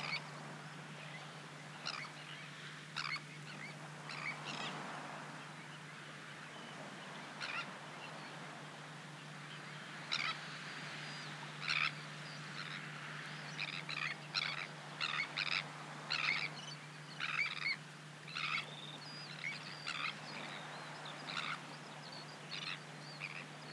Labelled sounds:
Sandwich Tern (Thalasseus sandvicensis)
- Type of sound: flight call